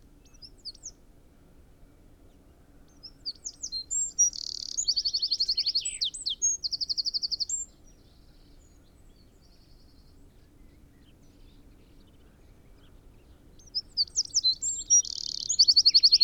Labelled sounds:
Eurasian Wren (Troglodytes troglodytes)
- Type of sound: song